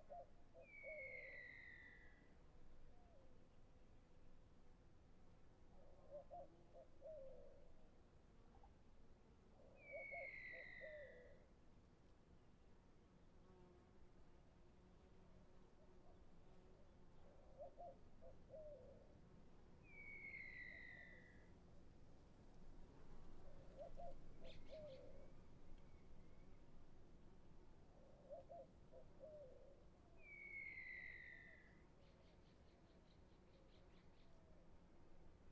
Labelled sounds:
Montezuma Quail (Cyrtonyx montezumae)
- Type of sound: song